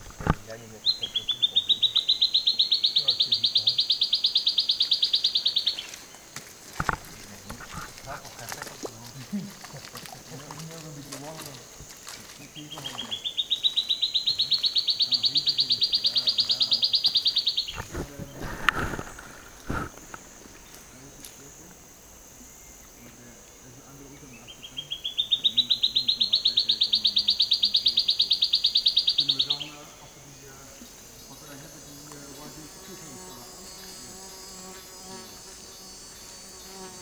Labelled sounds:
Silvered Antbird (Sclateria naevia)
- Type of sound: song
- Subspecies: naevia
- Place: Fredberg logging road, Sipaliwini, Suriname
- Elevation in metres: 90
- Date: 2023-02-28 15:00